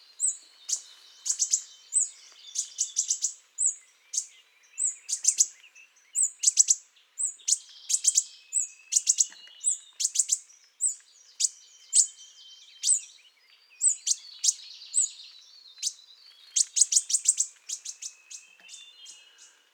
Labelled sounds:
Mrs. Gould's Sunbird (Aethopyga gouldiae)
- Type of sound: call
- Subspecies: dabryii
- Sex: male
- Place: Hu Ping Shan NNR, Hunan province, China
- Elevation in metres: 1825
- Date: 2017-05-31 16:30
- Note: Evergreen broadleaf secondary woodland. Normalised, 12dB HP 1kHz